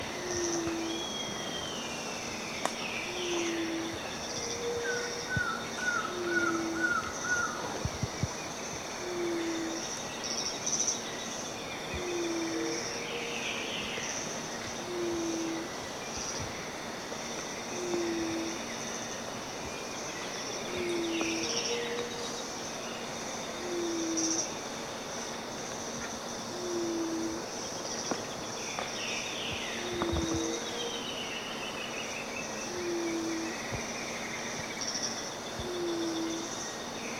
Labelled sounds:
Ruddy Quail-Dove (Geotrygon montana)
- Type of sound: song
- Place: Boa Nova humid area, Bahia, Brazil
- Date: 2004-02-06 05:45
- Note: ID certainty 100%. (Archiv. tape 308 side B track 17 seq. A)